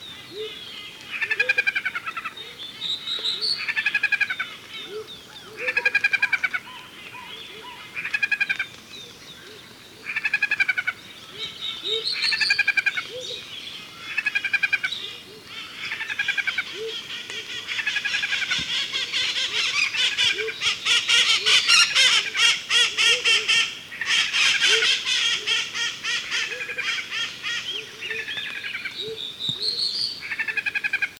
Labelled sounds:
Whooping Motmot (Momotus subrufescens)
- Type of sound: dawn song
- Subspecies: argenticinctus
- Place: Loja: Tambo Negro 10 km E Macará, Ecuador
- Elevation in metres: 650
- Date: 1991-02-04 6:00